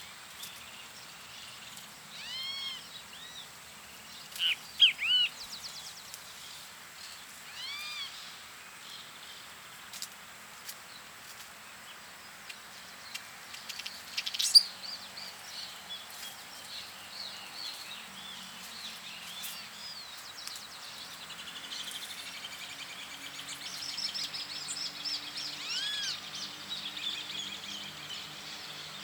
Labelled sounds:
Dinelli's Doradito (Pseudocolopteryx dinelliana)
- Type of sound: song